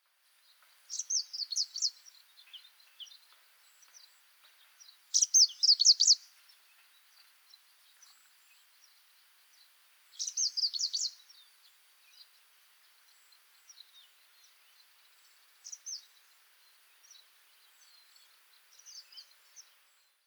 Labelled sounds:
Grey-breasted Prinia (Prinia hodgsonii)
- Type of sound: song
- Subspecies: erro
- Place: That Luang lake & fields, Vientiane Prefecture, Laos
- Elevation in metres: 170
- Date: 2023-05-15 07:30